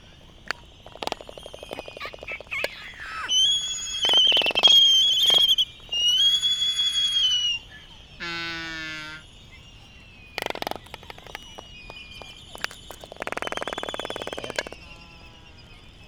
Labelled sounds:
Laysan Albatross (Phoebastria immutabilis)